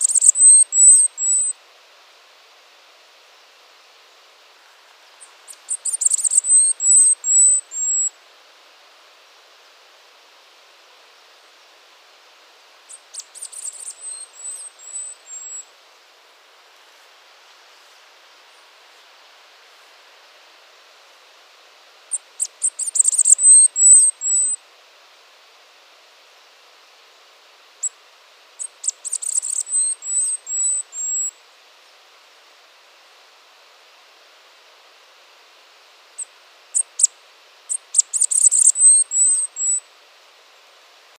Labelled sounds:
Masked Flowerpiercer (Diglossa cyanea)
- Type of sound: song